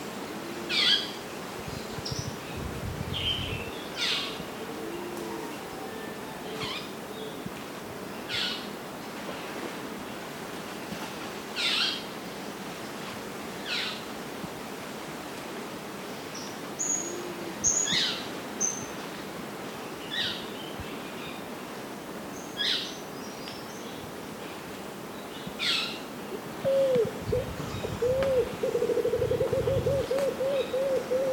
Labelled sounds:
Mariana Fruit Dove (Ptilinopus roseicapilla)
- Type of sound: song